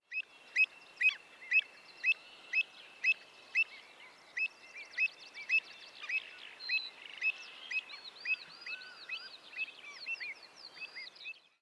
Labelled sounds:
Pied Avocet (Recurvirostra avosetta)
- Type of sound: alarm call, flight call
- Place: Laheküla, Hiiumaa vald, Hiiu County, Estonia
- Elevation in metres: 0
- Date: 2022-06-04 06:30